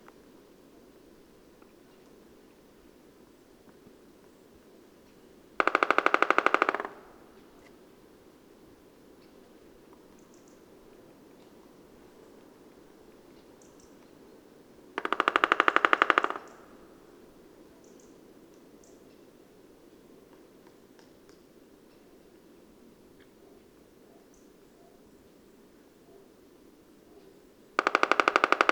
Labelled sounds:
Eurasian Three-toed Woodpecker (Picoides tridactylus)
- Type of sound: drumming